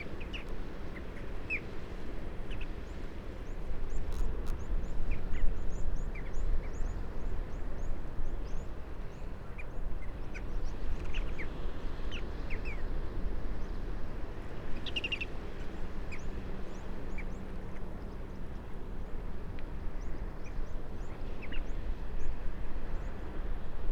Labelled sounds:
Ruddy Turnstone (Arenaria interpres)
- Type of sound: call
- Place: Amble, Northumberland, England, United Kingdom
- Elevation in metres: 0
- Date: 2016-11-15 08:42